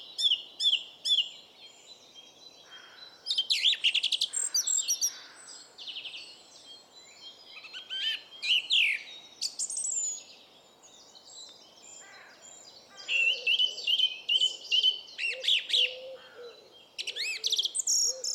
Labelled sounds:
Song Thrush (Turdus philomelos)
- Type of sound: song